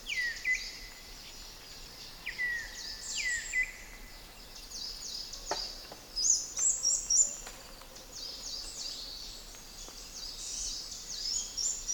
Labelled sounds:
African Emerald Cuckoo (Chrysococcyx cupreus)
- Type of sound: song